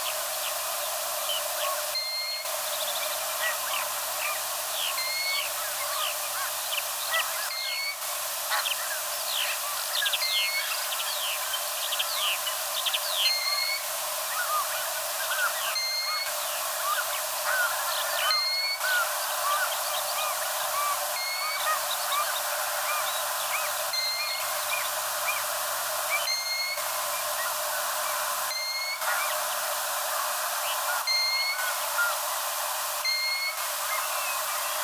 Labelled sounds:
Eurasian Skylark (Alauda arvensis)
- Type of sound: song